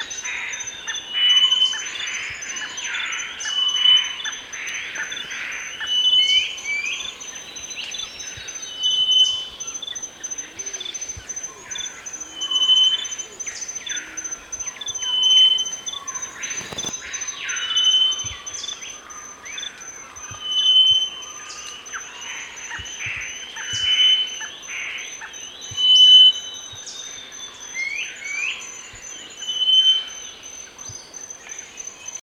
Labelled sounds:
Tawny-crowned Greenlet (Tunchiornis ochraceiceps)
- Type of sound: song